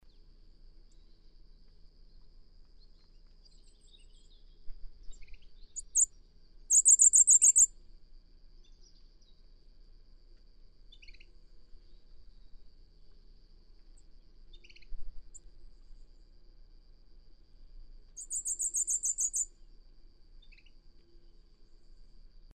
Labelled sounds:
Goldcrest (Regulus regulus)
- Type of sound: call
- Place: Cabrita, Terceira, Azores, Portugal
- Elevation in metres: 440
- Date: 2023-09-14 10:30